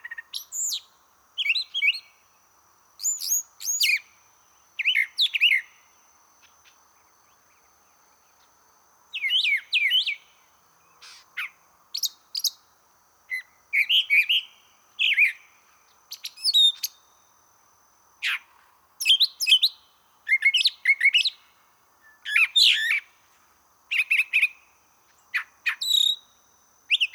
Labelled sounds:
Brown Thrasher (Toxostoma rufum)
- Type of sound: song